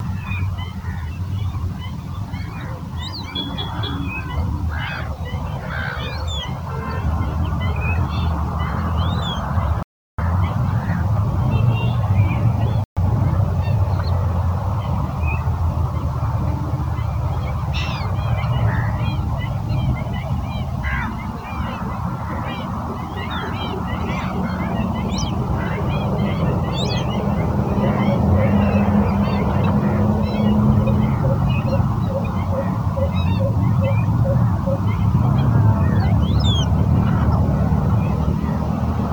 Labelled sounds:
Caspian Tern (Hydroprogne caspia)
- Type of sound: call, flight call, song, Tapping of beak
- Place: Kancheepuram (near Thiruvidanthai), Tamil Nadu, India
- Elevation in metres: 0
- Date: 2022-02-13 08:00